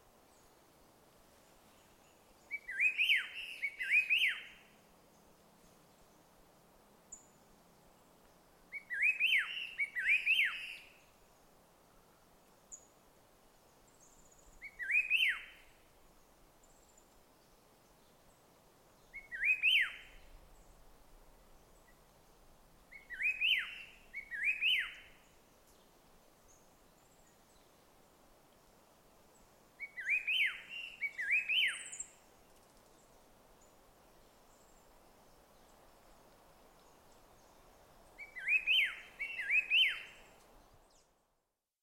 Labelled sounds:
Brown-capped Laughingthrush (Trochalopteron austeni)
- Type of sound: song